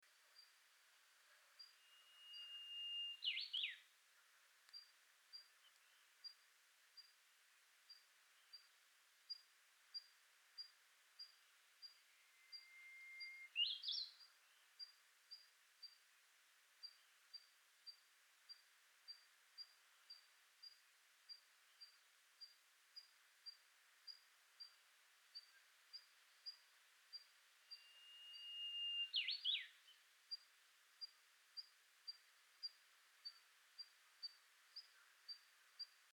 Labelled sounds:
Brown-flanked Bush Warbler (Horornis fortipes)
- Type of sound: song
- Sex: male
- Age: adult
- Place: Big Jinshan Island, Shanghai, China
- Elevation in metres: 40
- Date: 2018-05-09 11:00